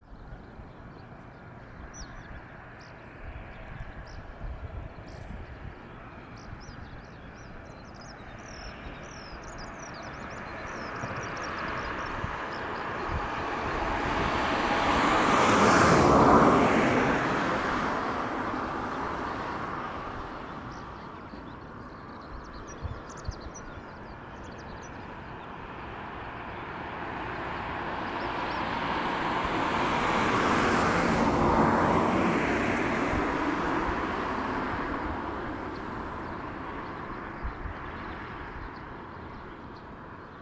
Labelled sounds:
Eurasian Skylark (Alauda arvensis)
- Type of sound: song
- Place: Wajima, Ishikawa Prefecture, Japan
- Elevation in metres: 0
- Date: 2018-05-21 06:16
- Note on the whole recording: Was surprised by this big-ish Lark running around on an artificial grass sportsfield on the Wajima seaboard. I first thought it should be Short-toed Lark together with breeding Skylarks. But now i think it is Japanese Skylark together with probably Red-rumped Swallow? hope to hear from you regards, Gerben